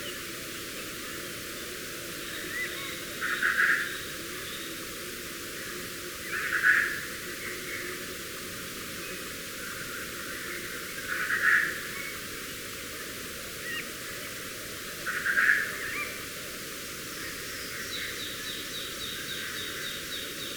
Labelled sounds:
Little Greenbul (Eurillas virens)
- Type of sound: song